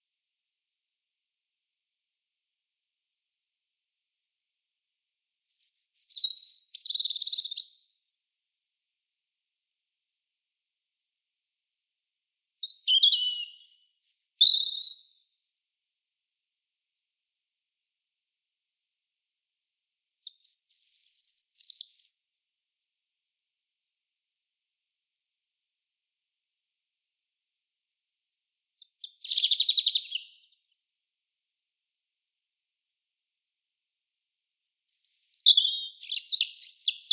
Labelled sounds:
European Robin (Erithacus rubecula)
- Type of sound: song